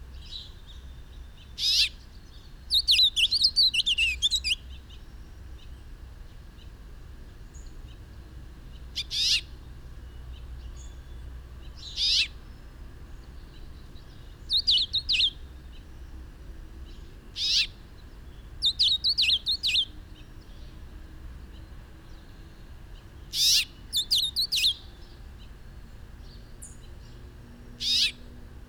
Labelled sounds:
House Finch (Haemorhous mexicanus)